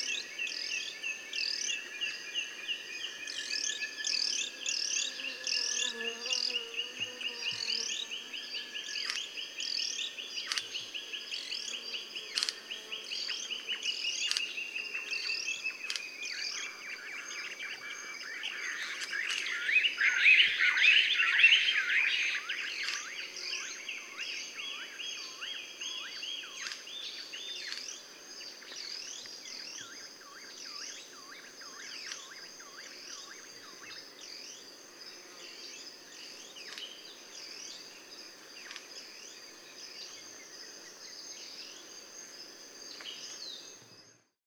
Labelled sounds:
Retz's Helmetshrike (Prionops retzii)